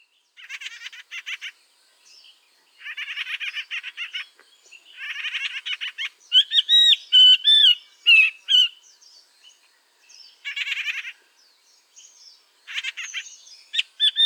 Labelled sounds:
Black-winged Cuckooshrike (Lalage melaschistos)
- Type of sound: call, song
- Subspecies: intermedia
- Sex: male
- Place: Pak Sha O, Sai Kung District, New Territories, Hong Kong, China
- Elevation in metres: 70
- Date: 2020-04-14 10:00
- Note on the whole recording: Edge of evergreen broadleaf secondary forest. 8dB NR, 12dB HP 800Hz